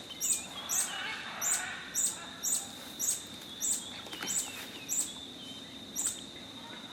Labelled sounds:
Planalto Hermit (Phaethornis pretrei)
- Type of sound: song
- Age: adult
- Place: Caturaí-Goiás Rio dos peixes, Brazil
- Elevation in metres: 700
- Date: 2023-05-25 8:04
- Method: in the hand